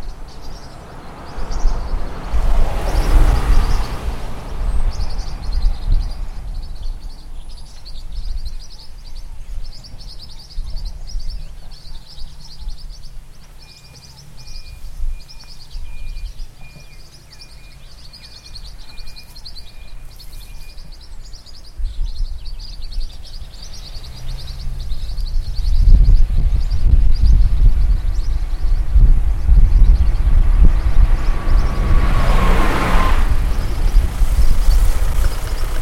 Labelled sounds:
Green-rumped Parrotlet (Forpus passerinus)